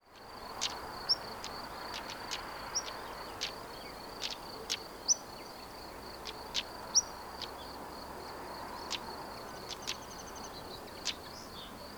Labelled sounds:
European Stonechat (Saxicola rubicola)
- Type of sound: alarm call
- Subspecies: rubicola
- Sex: female
- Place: Andelat, Cantal, Auvergne-Rhône-Alpes, France
- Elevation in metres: 850
- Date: 2016-06-22 21:00
- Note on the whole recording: Same bird as XC333130